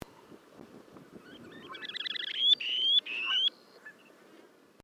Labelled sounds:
Least Sandpiper (Calidris minutilla)
- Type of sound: song
- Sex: male
- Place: "the Fen", near Churchill Northern Studies Centre, Manitoba, Canada
- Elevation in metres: 25
- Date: 2010-06-13 13:07
- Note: Song from adult on breeding grounds (natural sequence)